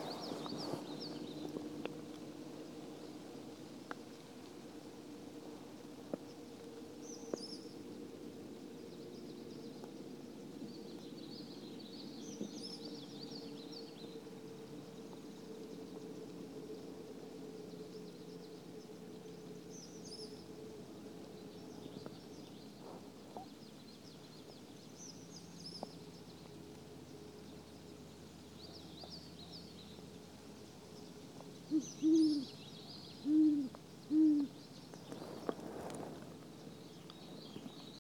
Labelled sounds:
Great Horned Owl (Bubo virginianus)
- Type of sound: song